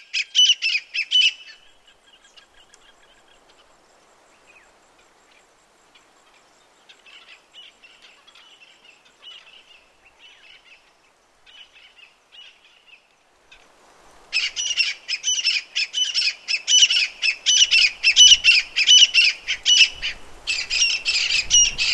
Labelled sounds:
Crested Francolin (Ortygornis sephaena)
- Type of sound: call